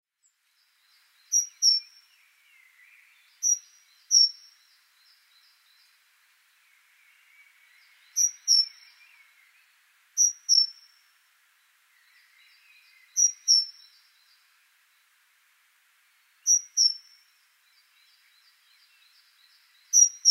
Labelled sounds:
Great Tit (Parus major)
- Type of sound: song
- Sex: male
- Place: Zuidoost Singelsgracht e.o., Den Haag, ZH, Netherlands
- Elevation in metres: 0
- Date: 2013-04-12 05:25
- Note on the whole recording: Part 5 of 7. Six songtypes and variants from the same session. Resident urban male near nest box between two and one hour before sunrise. Recording distance 1 - 3 m. See also XC129323 XC129324 XC129325 XC129326 XC129328 XC129329 The strange songtype of this recording and on XC129329 was during the last five months mainly used as single call, but now forms in repeated form a major part of the song of this bird